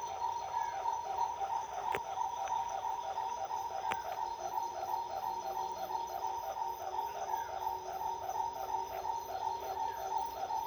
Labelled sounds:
Spot-winged Wood Quail (Odontophorus capueira)